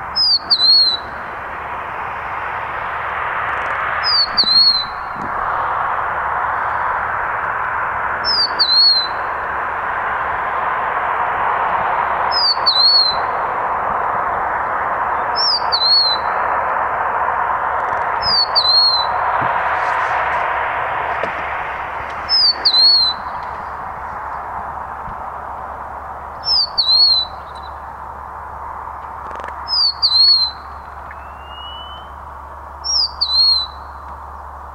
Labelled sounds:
Rufous-naped Lark (Mirafra africana)
- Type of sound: call